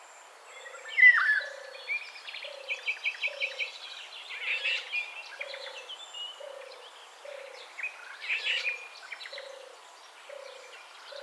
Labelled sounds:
Eurasian Golden Oriole (Oriolus oriolus)
- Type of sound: call, song
- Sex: male
- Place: Boujan-sur-Libron, Hérault, Occitanie, France
- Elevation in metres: 60
- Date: 2022-05-14 10:30